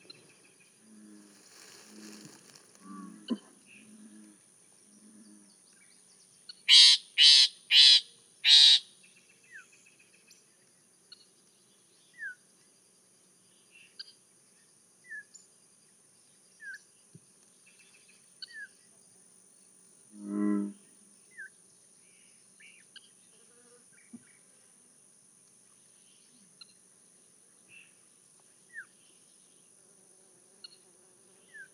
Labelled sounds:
Loggerhead Shrike (Lanius ludovicianus)
- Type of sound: call